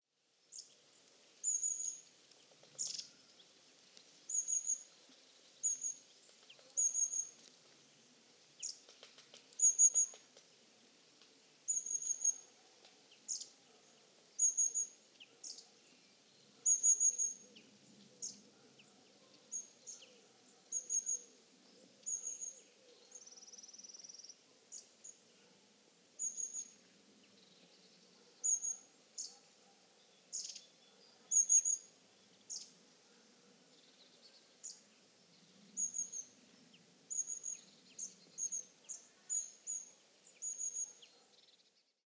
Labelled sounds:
Long-tailed Tit (Aegithalos caudatus)
- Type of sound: call, song
- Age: adult
- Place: Priorat (near Ulldemolins), Tarragona, Catalonia, Spain
- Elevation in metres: 600
- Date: 2022-03-05 09:30